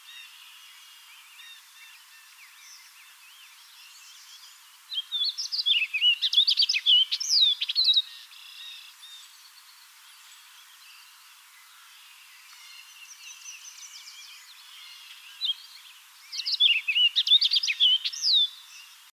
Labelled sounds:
Orchard Oriole (Icterus spurius)
- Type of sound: song